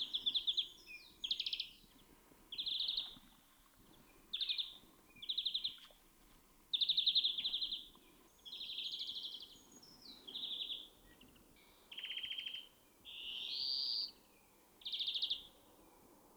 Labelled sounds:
European Greenfinch (Chloris chloris)
- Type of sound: song